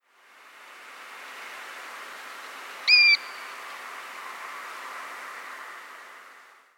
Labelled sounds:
European Golden Plover (Pluvialis apricaria)
- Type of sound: flight call, nocturnal flight call
- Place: Beijum, Groningen, Groningen, Netherlands
- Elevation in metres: 0
- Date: 2018-11-09 00:30